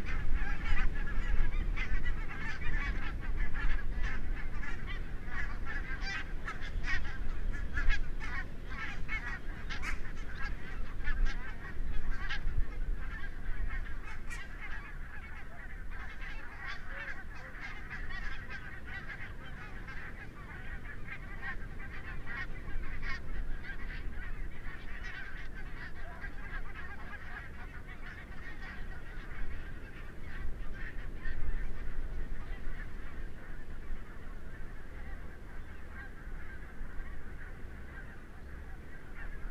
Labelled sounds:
Barnacle Goose (Branta leucopsis)